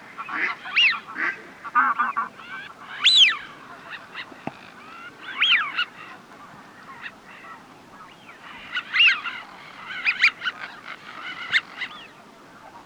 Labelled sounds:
Eurasian Wigeon (Mareca penelope)
- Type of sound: song